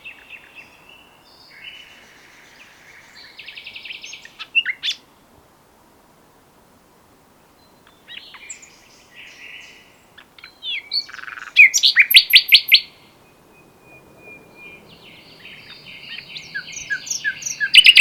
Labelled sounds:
Common Nightingale (Luscinia megarhynchos)
- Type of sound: song